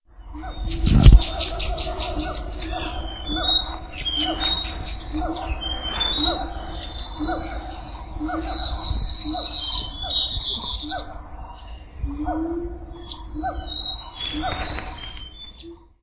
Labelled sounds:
Grey-throated Babbler (Stachyris nigriceps)
- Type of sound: call, song
- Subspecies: davisoni
- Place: Bentong, Bentong, Pahang, Malaysia
- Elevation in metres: 900
- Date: 2013-08-18 07:30